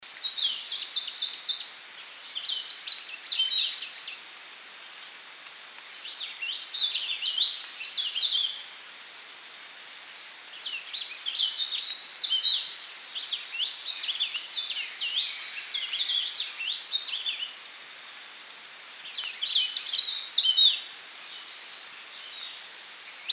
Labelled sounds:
Lompobattang Leaf Warbler (Phylloscopus sarasinorum)
- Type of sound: song
- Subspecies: nesophilus
- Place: Wolo, Kolaka Regency, South East Sulawesi, Indonesia
- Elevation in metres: 1890
- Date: 2018-09-19 06:28